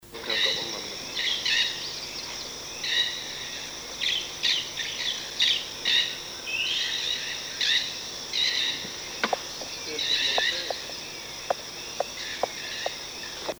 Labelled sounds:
Maroon-tailed Parakeet (Pyrrhura melanura)
- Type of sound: flight call, flight calls of 8
- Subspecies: berlepschi
- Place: San Martín: 21 km E Tarapoto, Peru
- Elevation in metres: 1050
- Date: 1983-09-08